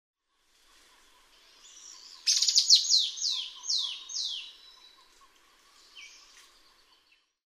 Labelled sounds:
Madagascar Cuckooshrike (Ceblepyris cinereus)
- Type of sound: call
- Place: Ranomafana National Park, Fianarantsoa, Madagascar
- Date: 2012-10-22 09:00